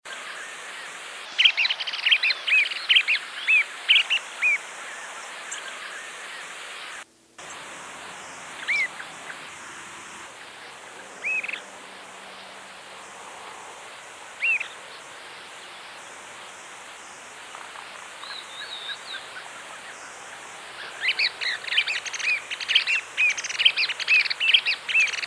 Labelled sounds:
Lesser Wagtail-Tyrant (Stigmatura napensis)
- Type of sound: call, duet
- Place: Santa Maria da Boa Vista, Pernambuco, Brazil
- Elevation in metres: 370
- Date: 1998-02-04 6:25
- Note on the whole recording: DCB 214-2, natural and after play-back, wing sounds starts at 0:44